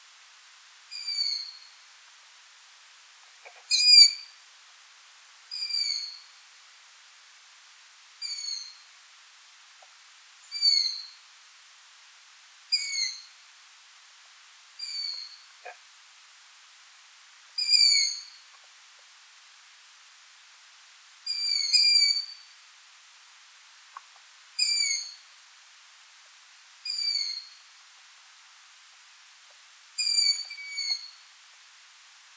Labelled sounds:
Long-eared Owl (Asio otus)
- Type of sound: begging call
- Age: juvenile
- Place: Oberhavel (near Stechlin), Brandenburg, Germany
- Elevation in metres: 70
- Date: 1996-07-07 22:15
- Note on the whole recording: Sony TCD-D7 + 40cm-parabola; same ind. as in XC603788 ; they are high in pine trees; at least 3 ind.; some handling noise when cahnging the direction of the parabola; loudness is not suitable to distinguish the indiviums; wav: 48kHz, 16bit; mp3: 320kBps; Filter: HP 1000Hz 24dB, NR12dB